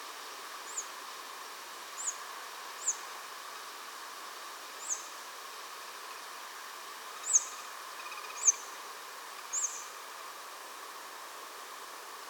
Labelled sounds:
Hawfinch (Coccothraustes coccothraustes)
- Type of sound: nocturnal flight call
- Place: Premià de Mar, Spain
- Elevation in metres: 0
- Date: 2022-11-04 05:00